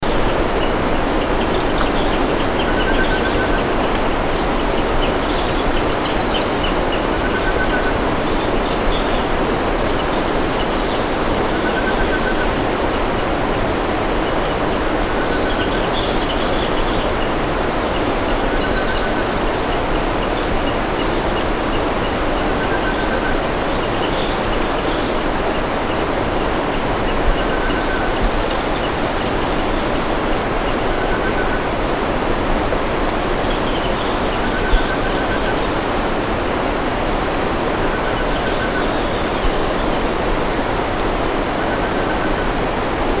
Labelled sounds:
Helmet Vanga (Euryceros prevostii)
- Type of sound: song
- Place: Antsirabe, Sambava, Antsiranana Province, Madagascar
- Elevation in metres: 480
- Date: 2020-10-23 11:05
- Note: Did not see this bird, despite a lot of effort. There's some chance it was a Rufous Vanga. But the quality sounds better for Helmet, it responded to Helmet Vanga playback, and it was in an area where Helmet is regularly seen, whereas I didn't record Rufous Vanga anywhere in Marojejy